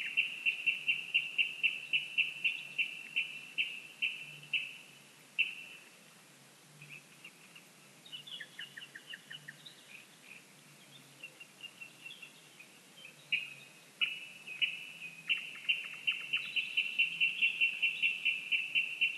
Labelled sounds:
Water Rail (Rallus aquaticus)
- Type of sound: song